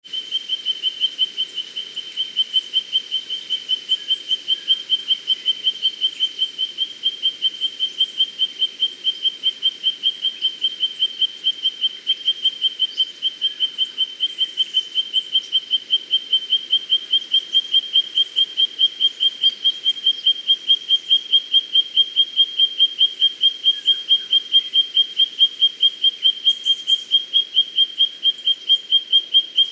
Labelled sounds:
White-throated Treecreeper (Cormobates leucophaea)
- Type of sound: Song
- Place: Gulpa Forest, Deniliquin NSW, Australia
- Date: 2011-12-20 16:30